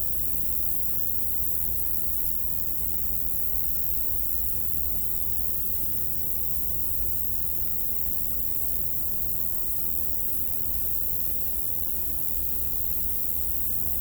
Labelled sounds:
Roesel’s Bush-cricket (Roeseliana roeselii)
- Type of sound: calling song